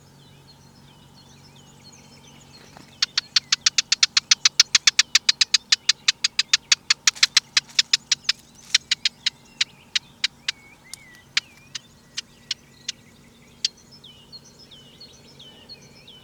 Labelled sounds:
Western Subalpine Warbler (Curruca iberiae)
- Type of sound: alarm call, call
- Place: Leucate, Aude, Languedoc-Roussillon, France
- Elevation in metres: 40
- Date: 2018-04-21 07:00